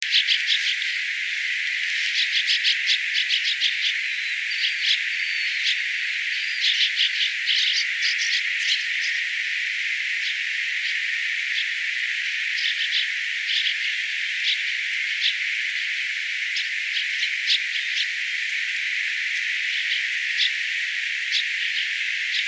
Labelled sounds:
American Cliff Swallow (Petrochelidon pyrrhonota)
- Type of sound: call
- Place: Vanport Wetlands, North Porthland, Multnomah County, Oregon, United States
- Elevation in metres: 0
- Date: 2020-07-14 14:31